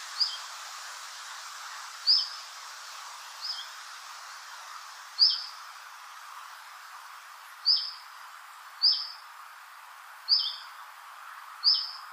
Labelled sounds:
Common Chiffchaff (Phylloscopus collybita)
- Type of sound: call